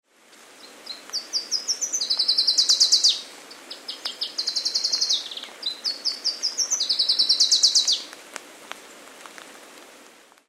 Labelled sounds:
Black-crested Warbler (Myiothlypis nigrocristata)
- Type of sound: song
- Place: Finca Cortaderal, Santa Rosa de Cabal, Risaralda, Colombia
- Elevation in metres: 3100
- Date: 2019-03-01 08:30